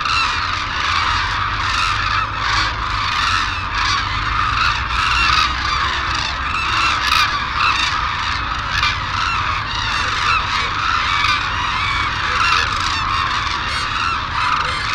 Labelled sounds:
Hooded Crane (Grus monacha)